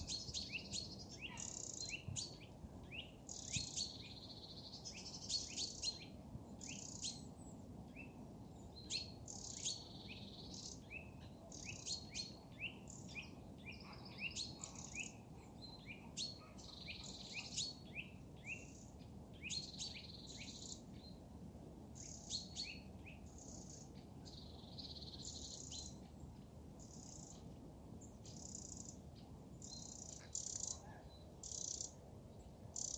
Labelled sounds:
Eurasian Wren (Troglodytes troglodytes)
- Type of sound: alarm call